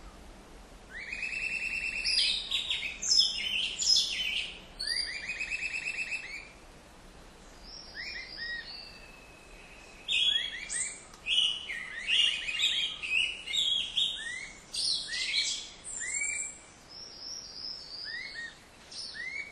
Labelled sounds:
Grey-hooded Attila (Attila rufus)